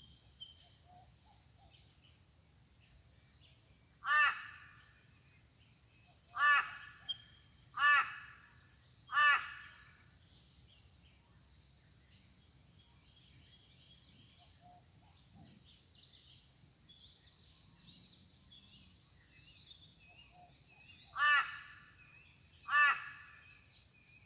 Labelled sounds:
Torresian Crow (Corvus orru)
- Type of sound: song